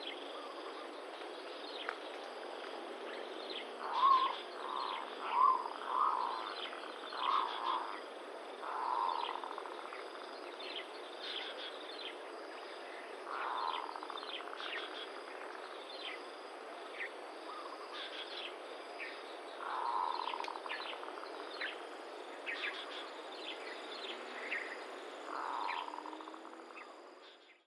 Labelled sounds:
Zebra Dove (Geopelia striata)